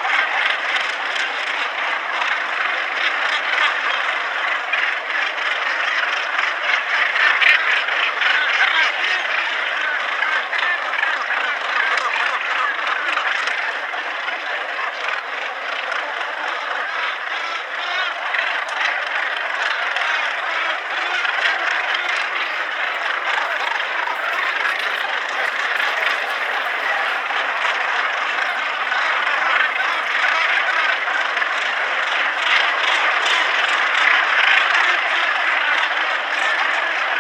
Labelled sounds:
Northern Gannet (Morus bassanus)
- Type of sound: call